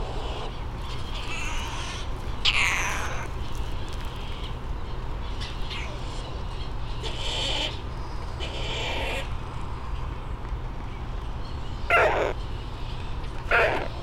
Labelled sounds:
Bonin Petrel (Pterodroma hypoleuca)